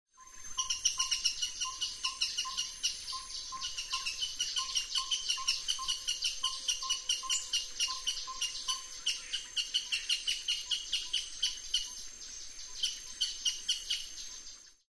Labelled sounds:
Yellow-whiskered Greenbul (Eurillas latirostris)
- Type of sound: call
- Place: Ruhija, Bwindi Impenetrable Forest, Kisoro, Western Region, Uganda
- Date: 2022-06-28 10:00